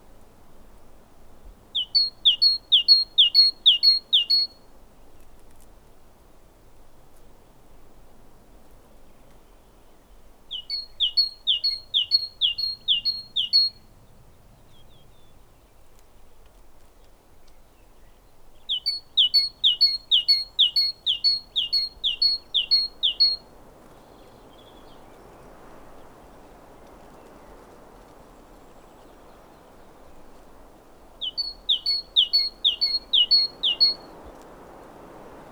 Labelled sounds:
Great Tit (Parus major)
- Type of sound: song